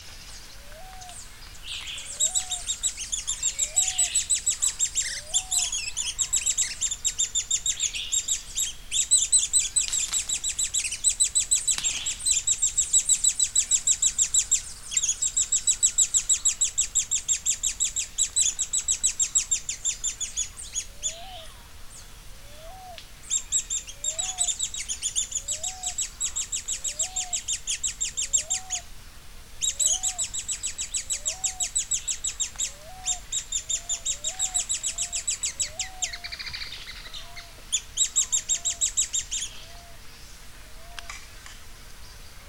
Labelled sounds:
White-winged Becard (Pachyramphus polychopterus)
- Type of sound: call
- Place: Villa Lola area, Bolivar, Venezuela
- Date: 2003-08-08 08:00
- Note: ID certainty 100%. (Archiv. tape 177 side A track 40 seq. A)